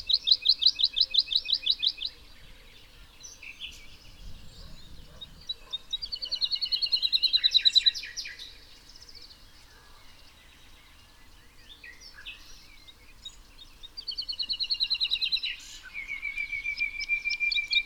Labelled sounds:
Woodlark (Lullula arborea)
- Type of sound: song